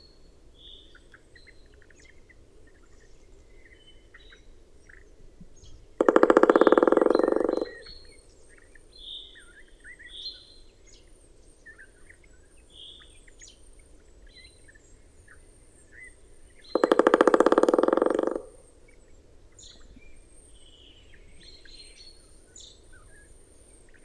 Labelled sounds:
White-backed Woodpecker (Dendrocopos leucotos)
- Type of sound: drumming